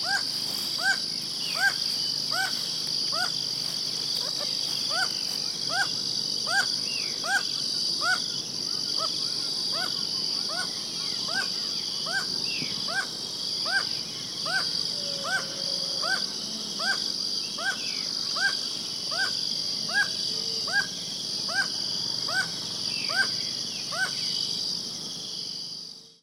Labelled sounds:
Chestnut-tipped Toucanet (Aulacorhynchus derbianus)
- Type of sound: call